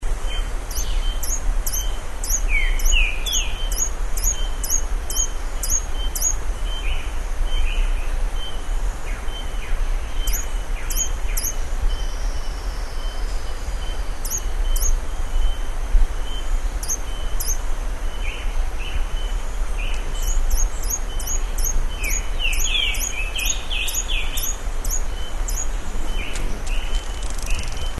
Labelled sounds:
Versicolored Emerald (Chrysuronia versicolor)
- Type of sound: song
- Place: Serra do Prata, Sambaqui Rd, S of Morretes, e Paraná, Brazil
- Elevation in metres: 15
- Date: 1998-12-15 17:31